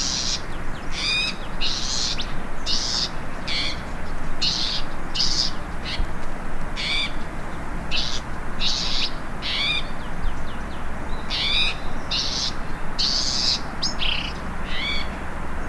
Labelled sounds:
Bewick's Wren (Thryomanes bewickii)